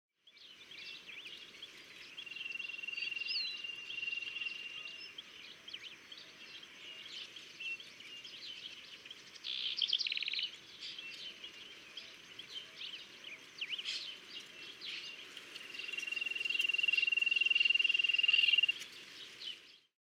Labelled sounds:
Spotted Nothura (Nothura maculosa)
- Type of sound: song
- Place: Miramar west side, Córdoba, Argentina
- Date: 2013-10-27 16:00
- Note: Also: House Wren